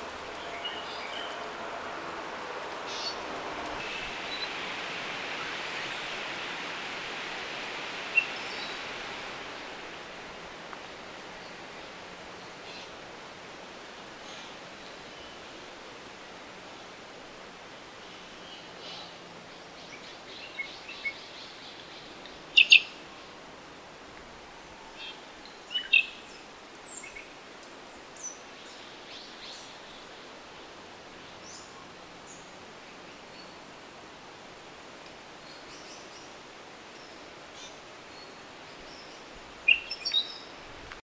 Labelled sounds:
Streak-breasted Honeyeater (Territornis reticulata)
- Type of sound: song